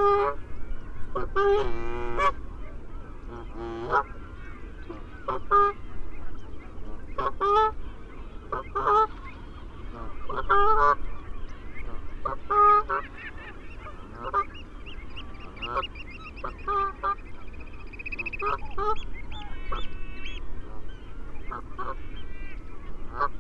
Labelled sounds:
Canada Goose (Branta canadensis)
- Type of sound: call